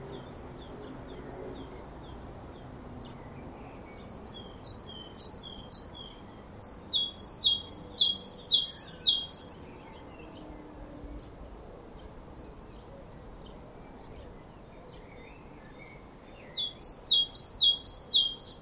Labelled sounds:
Great Tit (Parus major)
- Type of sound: song